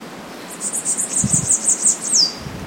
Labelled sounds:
Bananaquit (Coereba flaveola)
- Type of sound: song
- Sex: male
- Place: Comandatuba Island, Una, Bahia, Brazil
- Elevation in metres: 0
- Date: 1013-10-06 08:00